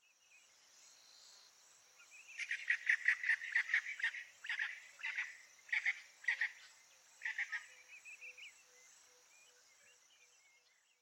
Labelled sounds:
Red-necked Spurfowl (Pternistis afer)
- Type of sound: alarm call
- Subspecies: cranchii
- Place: Nsele, Kinshasa, Congo (Democratic Republic)
- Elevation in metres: 280
- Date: 2016-05-29 07:00
- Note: Calling on take-off after the bird spotted me. Different individual from XC319159